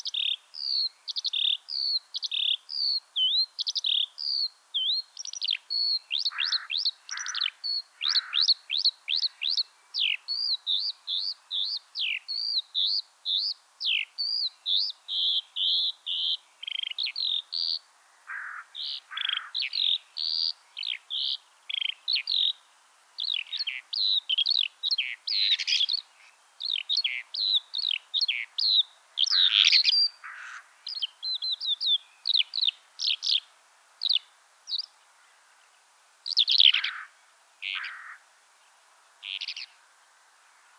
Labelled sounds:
Eurasian Skylark (Alauda arvensis)